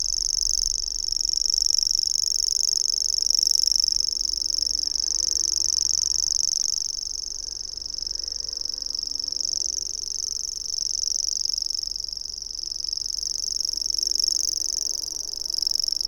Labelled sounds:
Common Grasshopper Warbler (Locustella naevia)
- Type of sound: song
- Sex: male
- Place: Dervaig, Argyll and Bute, Scotland, United Kingdom
- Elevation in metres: 0
- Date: 2011-05-02 21:32